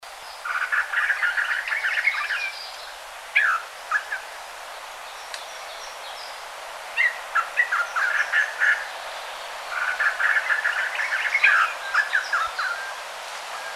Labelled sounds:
Little Greenbul (Eurillas virens)
- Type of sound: song
- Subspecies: zombensis
- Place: Ngurodoto Campsite, Arusha National Park, Arusha Region, Tanzania
- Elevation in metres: 1400
- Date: 1999-09-04 07:15
- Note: Bird not seen, believed to be this species. If not that then probably an Arizelocichla? Timing is approximate. My notebook of that trip (trauma, trauma) was lost back then with luggage